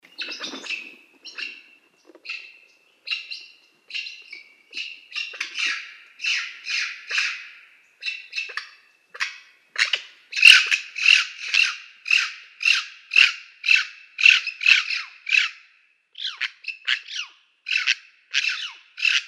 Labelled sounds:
Black-throated Magpie-Jay (Calocitta colliei)
- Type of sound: call
- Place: Cañón Cieneguilla, Alamos, Sonora, MX, Mexico
- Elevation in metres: 500
- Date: 2014-12-17 07:45
- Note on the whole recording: flock of five; first of two flocks recorded here on this date